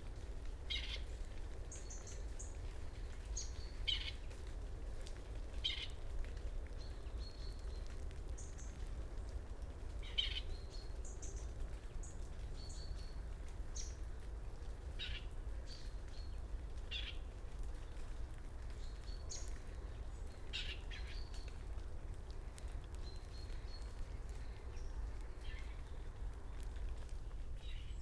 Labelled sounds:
Grey Partridge (Perdix perdix)
- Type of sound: call